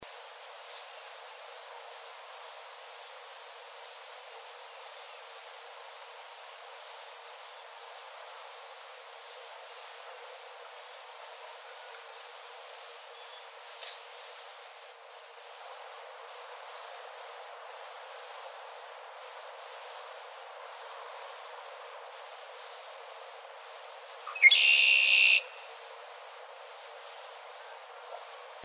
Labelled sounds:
Red-winged Blackbird (Agelaius phoeniceus)
- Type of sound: call, song
- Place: Manomet Bird Observatory, Manomet, Plymouth County, Massachusetts, United States
- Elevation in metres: 20
- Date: 1994-04-24
- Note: Calls and one song from a male in brushy coastal growth around cranberry bog